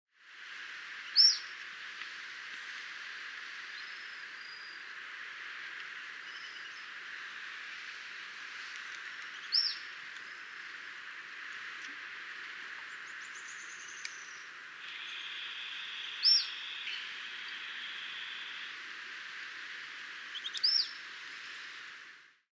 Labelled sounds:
Southern Scrub Flycatcher (Sublegatus modestus)
- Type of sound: call
- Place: Taco Pozo, Chaco, Argentina
- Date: 2013-10-22 11:00